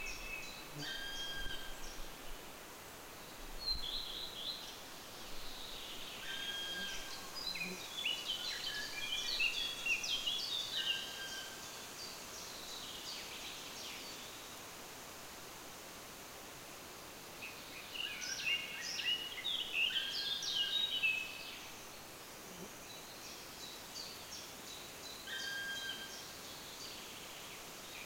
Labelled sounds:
Black Woodpecker (Dryocopus martius)
- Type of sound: call
- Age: adult
- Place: Dubrava, Brescki rajon, Brest Region, Belarus
- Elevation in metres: 160
- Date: 2021-06-05 07:50